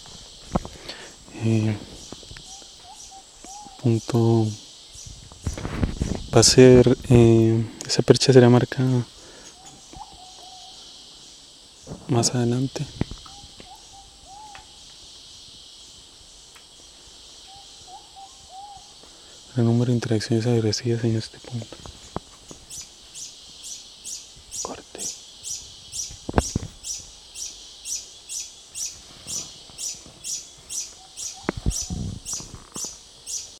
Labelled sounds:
Long-billed Hermit (Phaethornis longirostris)
- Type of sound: song